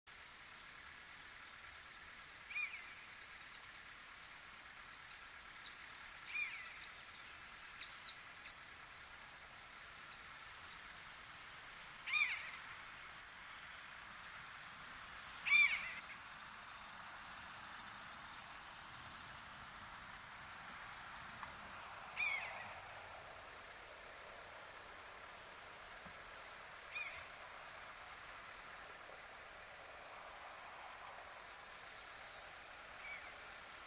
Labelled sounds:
Common Buzzard (Buteo buteo)
- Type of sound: flight call
- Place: arroyo algarbe, hinojos, huelva, andalucía, Spain
- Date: 2015-12-02